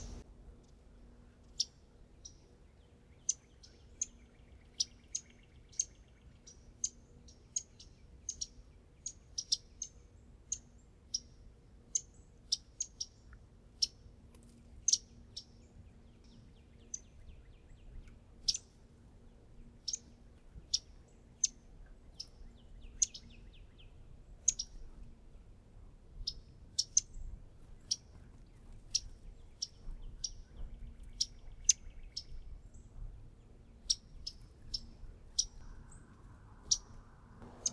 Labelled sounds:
Myrtle Warbler (Setophaga coronata)
- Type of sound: chip note
- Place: Skidaway Island, Chatham County, GA USA, United States
- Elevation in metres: 3
- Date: 2015-02-06 11:00
- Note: This chip note is regularly heard throughout the wintering season and is the only vocalization until just prior to spring migration when they begin singing. My observation is that with this and other species overwintering are more vocal earlier in their arrival, and that in the case of (Myrtle) Yellow-rumps they appear to be more social at that time, concentrations thinning out throughout the winter months. The recording was made with a Sound Devices 722 and a Sennheiser ME64 placed under a tree. I 'spished' a few times to get their attention and they dutifully came in. The recording has been amplified since the note is weak, and noise reduction was employed